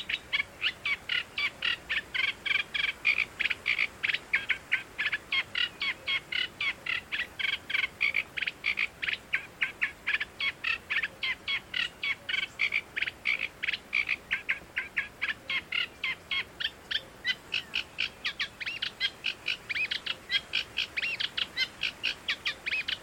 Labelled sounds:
Eurasian Reed Warbler (Acrocephalus scirpaceus)
- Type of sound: song